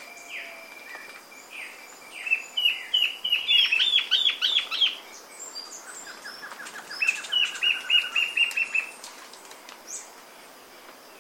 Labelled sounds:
Parker's Antbird (Cercomacroides parkeri)
- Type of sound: song